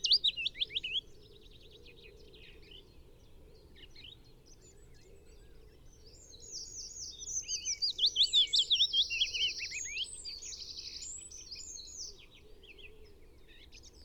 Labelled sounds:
Willow Warbler (Phylloscopus trochilus)
- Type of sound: song